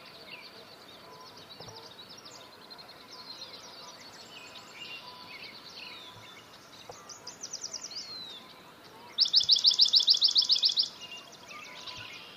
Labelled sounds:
Swamp Sparrow (Melospiza georgiana)
- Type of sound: song